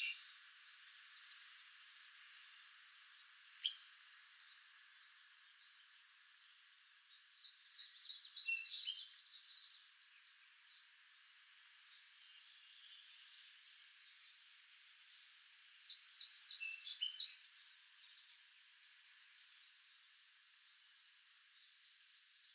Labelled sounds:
Willow Flycatcher (Empidonax traillii)
- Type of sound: song